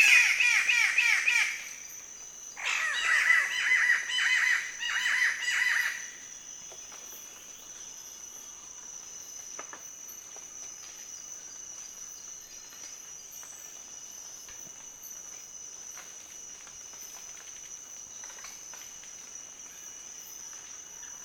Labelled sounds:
Standardwing (Semioptera wallacii)
- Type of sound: song